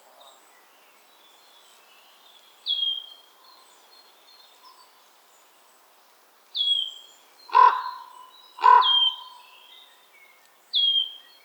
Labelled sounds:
Northern Raven (Corvus corax)
- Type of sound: song